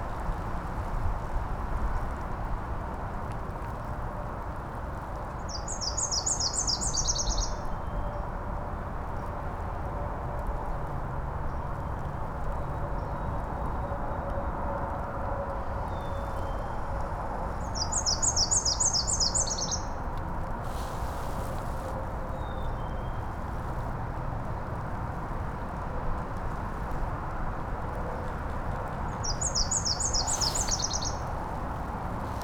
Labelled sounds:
Nashville Warbler (Leiothlypis ruficapilla)
- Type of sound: song